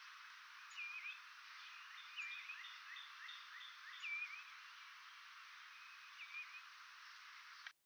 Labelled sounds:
Eastern Bluebird (Sialia sialis)
- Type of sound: call
- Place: MCCLELLANVLE, Charleston County, South Carolina, United States
- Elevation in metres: 0
- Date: 2013-04-09 11:30